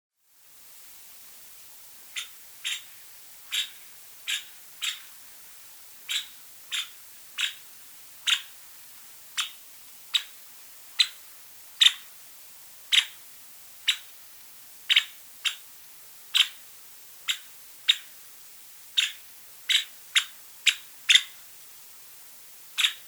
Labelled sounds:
Nuttall's Woodpecker (Dryobates nuttallii)
- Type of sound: call
- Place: Laguna Mnts, Sunrise Highway, mile 19 pullout, San Diego County, California, United States
- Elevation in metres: 1700
- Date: 2022-02-20 09:07
- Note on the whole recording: Kweek Series